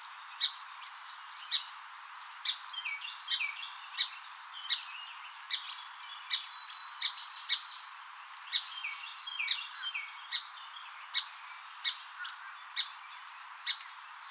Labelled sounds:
Song Sparrow (Melospiza melodia)
- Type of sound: call